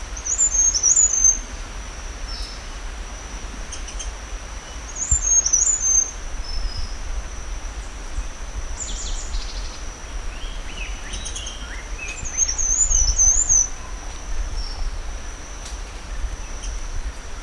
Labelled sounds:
Yellow-breasted Warbler (Phylloscopus montis)